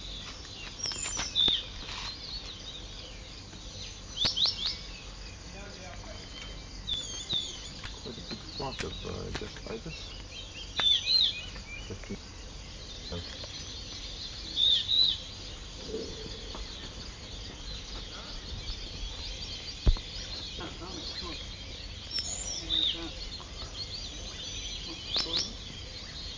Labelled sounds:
Swamp Flycatcher (Muscicapa aquatica)
- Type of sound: song
- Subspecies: aquatica
- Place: Mole Park HQ waterhole, West Gonja, Northern Region, Ghana
- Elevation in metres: 140
- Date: 2022-04-06 10:00
- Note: This taxon lacks a breast band